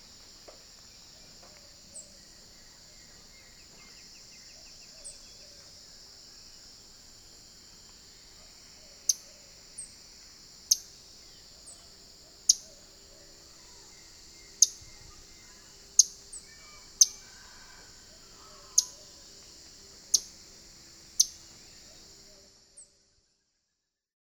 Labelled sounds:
Yellow-browed Tody-Flycatcher (Todirostrum chrysocrotaphum)
- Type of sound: call